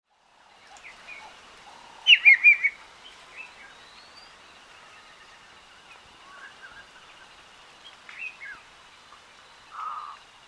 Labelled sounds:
Red-faced Mousebird (Urocolius indicus)
- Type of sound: call
- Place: Chikuni, Bangweulu, Zambia
- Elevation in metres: 1200
- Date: 2020-07-23